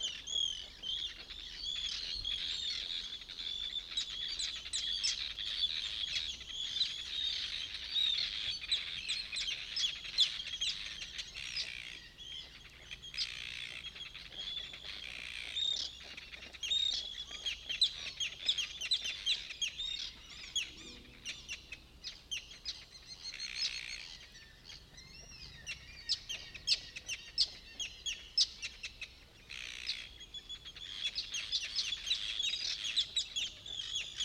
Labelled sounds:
Arctic Tern (Sterna paradisaea)